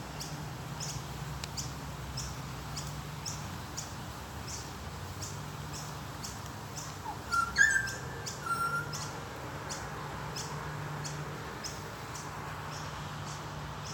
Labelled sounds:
Noisy Miner (Manorina melanocephala)
- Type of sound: begging call